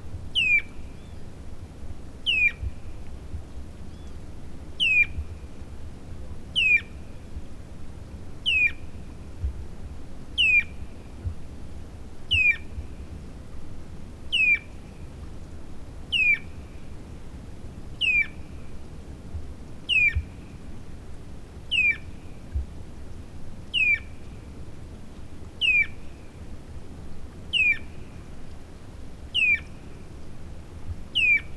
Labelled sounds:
Tawny Antpitta (Grallaria quitensis)
- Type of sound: song